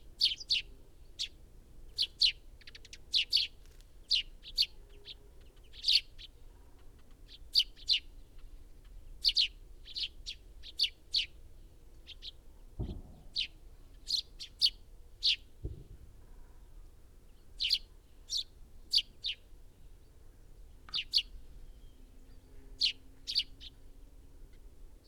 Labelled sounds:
Eurasian Tree Sparrow (Passer montanus)
- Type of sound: call